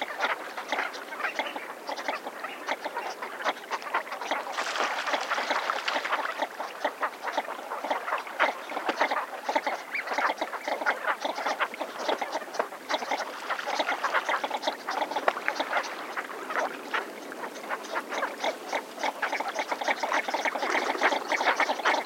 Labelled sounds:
Northern Shoveler (Spatula clypeata)
- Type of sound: call